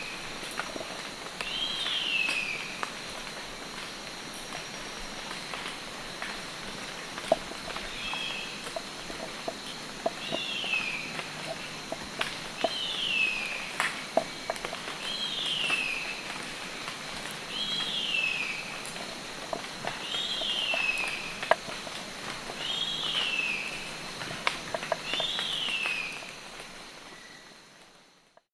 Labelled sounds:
Harpy Eagle (Harpia harpyja)
- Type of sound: canto